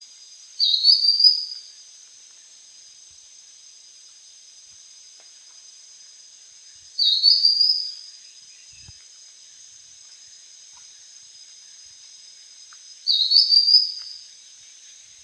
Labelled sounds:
Grey-headed Canary-flycatcher (Culicicapa ceylonensis)
- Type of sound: song
- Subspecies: antioxantha
- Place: Gunung Mulu NP, Sarawak, Borneo, Malaysia
- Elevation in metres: 120
- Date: 2009-08-15 10:00